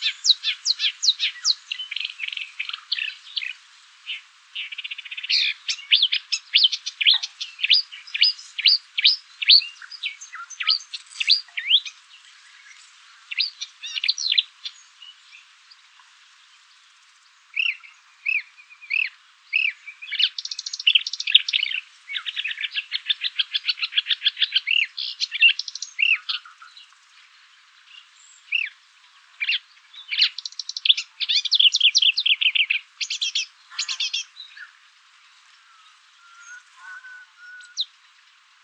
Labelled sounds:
Marsh Warbler (Acrocephalus palustris)
- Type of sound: song